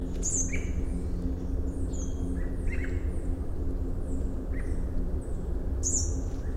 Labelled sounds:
Red Warbler (Cardellina rubra)
- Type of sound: call
- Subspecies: rubra
- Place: Mex DF entrance Desierto de los Leones, Mexico
- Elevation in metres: 2900
- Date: 2016-06-29 11:00